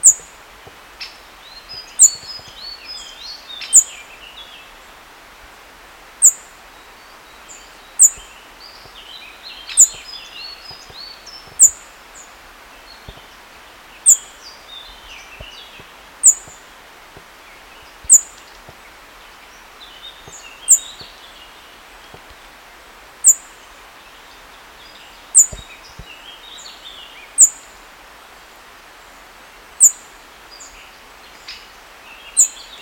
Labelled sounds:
Cirl Bunting (Emberiza cirlus)
- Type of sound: call
- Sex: female
- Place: Restonica area, Corte, Haute-Corse, Corse, France
- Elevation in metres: 750
- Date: 2016-07-29 06:00